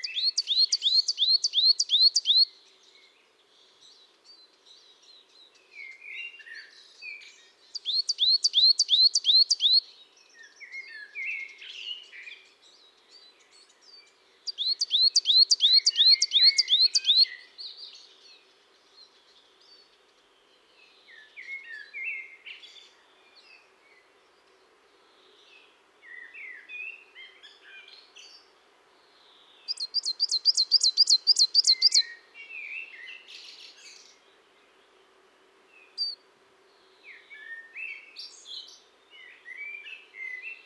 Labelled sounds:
Coal Tit (Periparus ater)